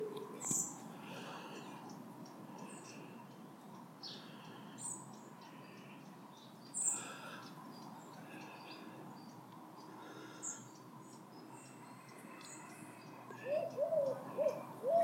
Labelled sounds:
Spotted Flycatcher (Muscicapa striata)
- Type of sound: call
- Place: Bobingen / Schwettinger -in Bayern, Germany
- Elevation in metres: 516
- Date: 2021-09-04